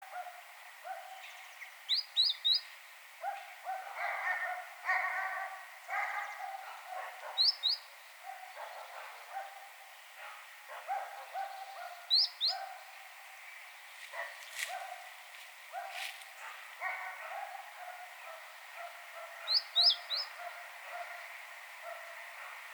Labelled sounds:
Great Tit (Parus major)
- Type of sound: call, imitation
- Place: Mława (near Mlawa), Mława County, Masovian Voivodeship, Poland
- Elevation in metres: 140
- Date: 2013-10-27 16:00